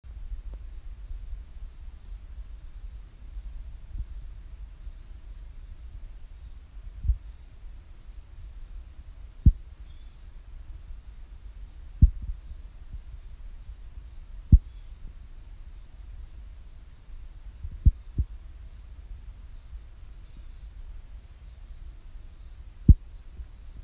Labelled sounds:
White-lored Gnatcatcher (Polioptila albiloris)
- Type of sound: call
- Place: Provincia de Puntarenas, Costa Rica
- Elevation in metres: 240
- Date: 2017-09-30 06:30